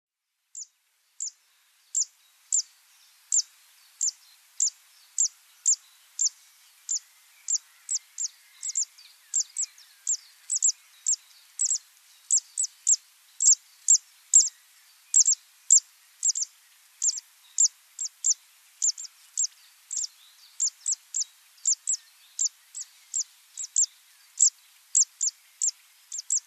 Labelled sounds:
Zitting Cisticola (Cisticola juncidis)
- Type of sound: call, song
- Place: Laarne, East Flanders, Flemish Region, Belgium
- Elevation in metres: 10
- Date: 2007-05-28 15:00
- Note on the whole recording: Locatie: Kalkense Meersen, molenmeers, gras- hooiland